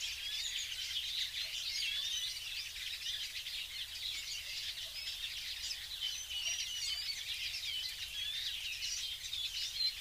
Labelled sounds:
Common Linnet (Linaria cannabina)